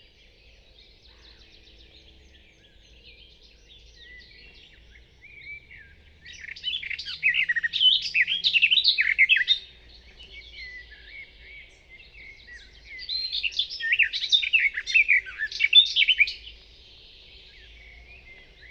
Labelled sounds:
Garden Warbler (Sylvia borin)
- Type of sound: song